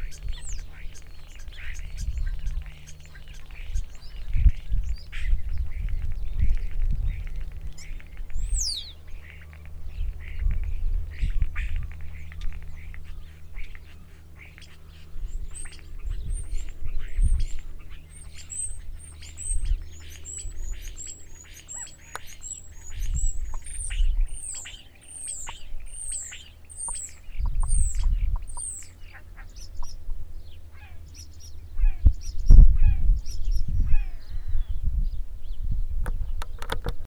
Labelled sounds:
Common Starling (Sturnus vulgaris)